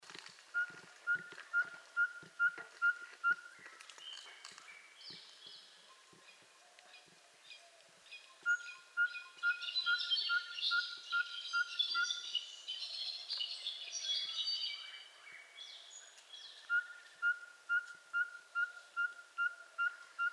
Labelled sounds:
Colima Pygmy Owl (Glaucidium palmarum)
- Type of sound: song
- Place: Rancho Santa Barbara, Sonora, Mexico
- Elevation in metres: 1200
- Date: 2018-05-10 18:18